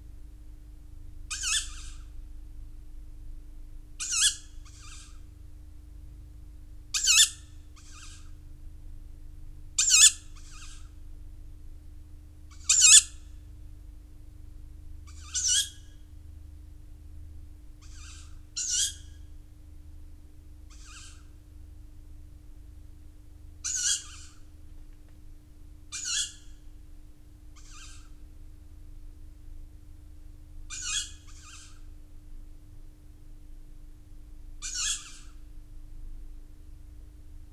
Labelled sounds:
Tawny Owl (Strix aluco)
- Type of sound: call